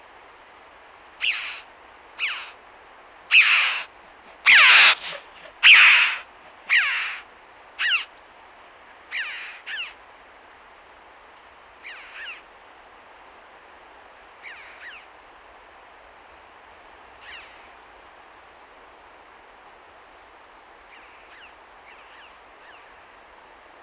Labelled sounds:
Red-billed Chough (Pyrrhocorax pyrrhocorax)
- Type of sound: flight call
- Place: Armorique Natural Regional Park (near Ouessant), Finistère, Bretagne, France
- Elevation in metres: 30
- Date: 2021-11-11 08:00